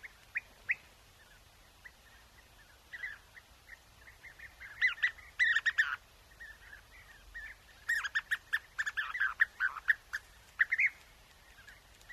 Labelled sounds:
European Bee-eater (Merops apiaster)